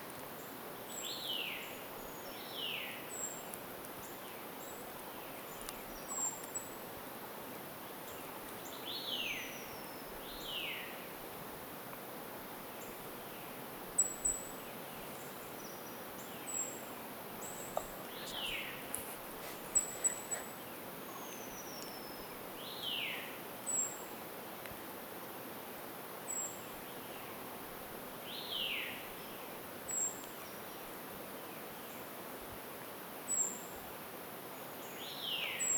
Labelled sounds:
Snowy-browed Flycatcher (Ficedula hyperythra)
- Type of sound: call, song
- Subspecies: innexa
- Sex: female, male
- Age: adult
- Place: Taiwan, Kaohsiung City
- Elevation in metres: 2100
- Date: 2021-04-15 15:46